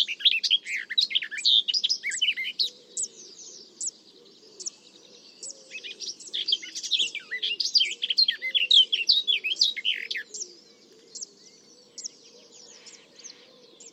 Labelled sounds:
Garden Warbler (Sylvia borin)
- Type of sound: song